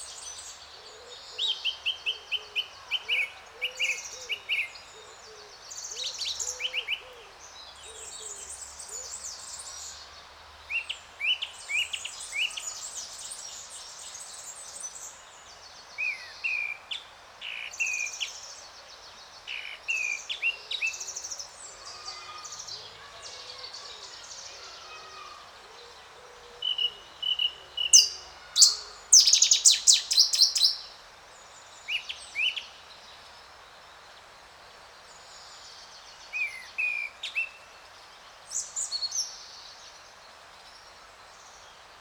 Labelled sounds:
Song Thrush (Turdus philomelos)
- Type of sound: song